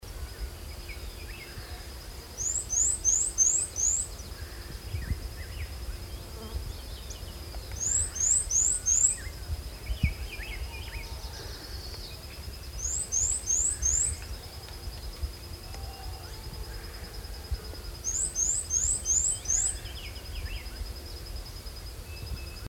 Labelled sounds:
Fawn-breasted Tanager (Pipraeidea melanonota)
- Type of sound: song
- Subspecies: venezuelensis
- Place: Azuay: upper Yunguilla Valley, Ecuador
- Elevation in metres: 1650
- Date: 2006-03-06 07:52
- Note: Semi-humid scrub